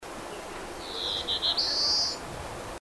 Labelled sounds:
Black-throated Blue Warbler (Setophaga caerulescens)
- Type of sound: song
- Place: Clingman's Dome Rd., Great Smoky Mountains National Park, North Carolina, United States
- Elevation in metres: 1600
- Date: 2013-05-25 11:00